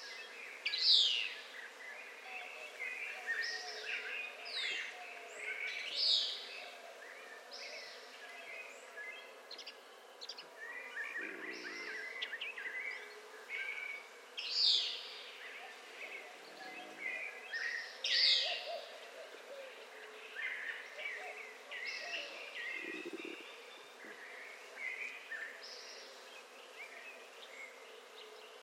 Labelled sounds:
Rufous-backed Thrush (Turdus rufopalliatus)